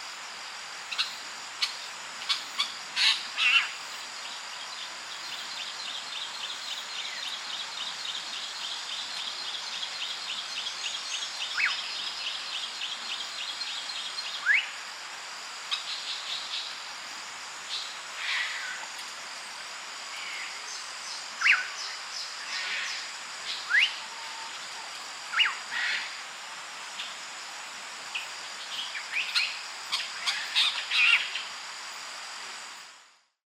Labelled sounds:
Northern Variable Pitohui (Pitohui kirhocephalus)
- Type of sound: call
- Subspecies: senex
- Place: Binai River, West Sepik Province, Papua New Guinea
- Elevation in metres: 570
- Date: 2010-02-21 09:30
- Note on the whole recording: Includes notes from the dawn song